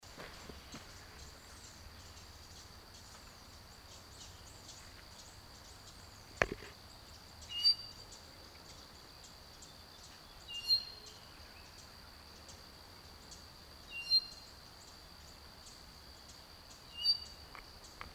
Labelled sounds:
Brown-backed Solitaire (Myadestes occidentalis)
- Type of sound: call
- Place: Reserva Guajiquiro, La Paz, Honduras
- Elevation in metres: 2100
- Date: 2015-12-15 06:00